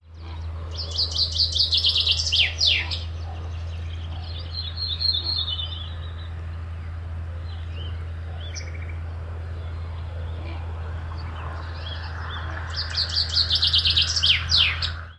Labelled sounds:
Common Chaffinch (Fringilla coelebs)
- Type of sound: call
- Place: Berlin, Berlin, Germany
- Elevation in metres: 70
- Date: 2013-05-01 00:00
- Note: With Ortolan